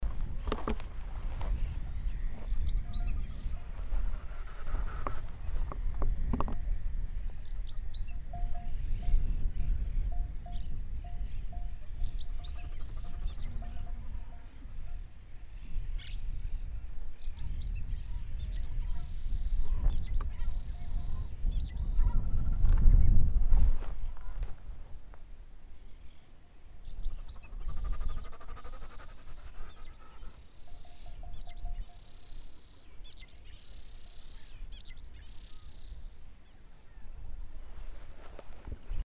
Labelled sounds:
Correndera Pipit (Anthus correndera)
- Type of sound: Song
- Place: Estancia La Elena, Ruta 62 y arroyo Saladillo, 25 km al W de Cayasta, departamento Garay, Santa Fe, Argentina
- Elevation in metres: 10
- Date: 2011-09-01 19:00